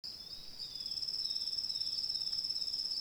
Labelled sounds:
Southern Beardless Tyrannulet (Camptostoma obsoletum)
- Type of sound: song
- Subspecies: sclateri
- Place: Loja, Ecuador
- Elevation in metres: 480
- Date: 2014-04-17 08:00